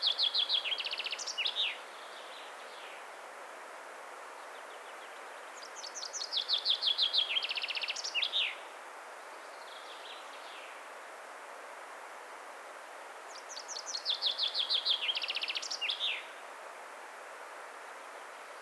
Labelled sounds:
Common Chaffinch (Fringilla coelebs)
- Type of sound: song